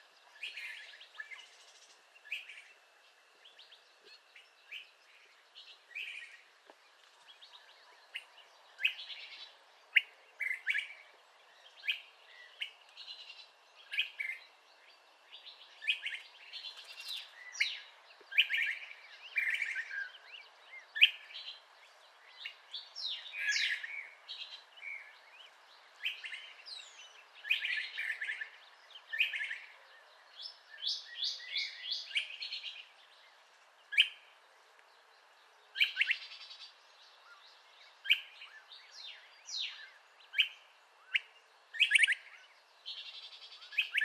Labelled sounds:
Brown-crested Flycatcher (Myiarchus tyrannulus)
- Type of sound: call